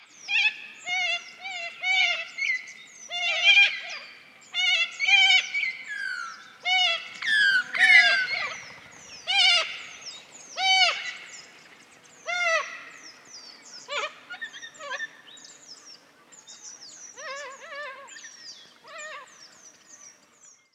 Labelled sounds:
Long-billed Corella (Cacatua tenuirostris)
- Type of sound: flight call
- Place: Wyperfeld National Park (near Yaapeet), Victoria, Australia
- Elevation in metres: 80
- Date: 2014-10-11 07:00